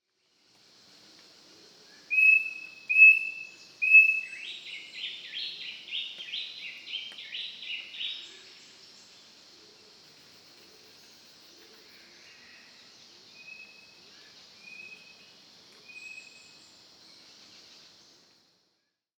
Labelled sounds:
Grey-headed Robin (Heteromyias cinereifrons)
- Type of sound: song
- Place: Mt Lewis, Queensland, Australia
- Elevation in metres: 550
- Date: 2017-01-19 09:00